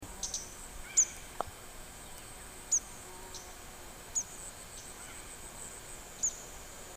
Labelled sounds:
Scarlet-backed Flowerpecker (Dicaeum cruentatum)
- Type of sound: flight call
- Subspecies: cruentatum
- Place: Sorng Rokavorn Community Forest, Oddar Meanchey Province, Cambodia
- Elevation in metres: 60
- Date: 2010-11-22 10:30
- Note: 95% sure this is the same individual as in XC88819